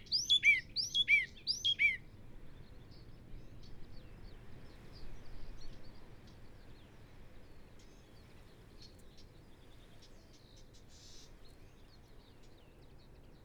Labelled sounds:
Song Thrush (Turdus philomelos)
- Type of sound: song